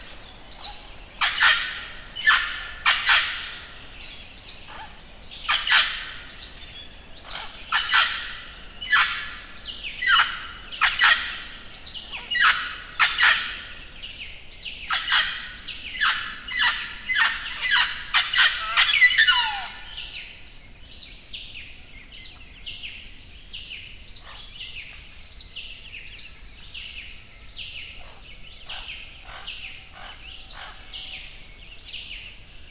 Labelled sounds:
Northern Mealy Amazon (Amazona guatemalae)
- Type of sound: call
- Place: Bonampak, Chiapas, Mexico
- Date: 2003-04-10 09:30
- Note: ID certainty 100%. (Archiv. tape 163 side B track 37 seq. A)